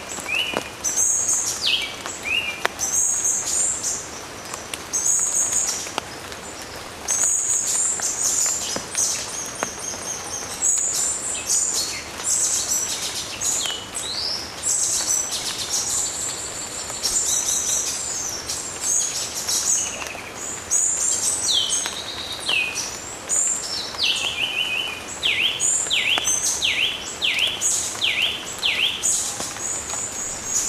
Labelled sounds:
Ochre-breasted Tanager (Chlorothraupis stolzmanni)
- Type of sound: song